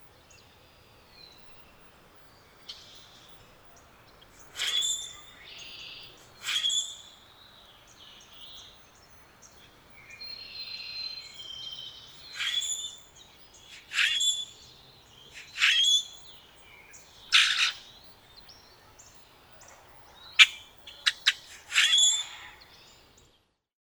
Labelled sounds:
Common Grackle (Quiscalus quiscula)